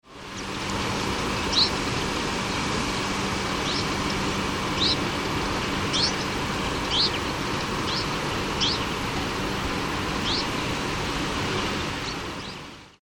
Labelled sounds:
Twite (Linaria flavirostris)
- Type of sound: flight call
- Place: Ölands Södra Udde, Sweden
- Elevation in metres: 0
- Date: 2021-10-17 07:38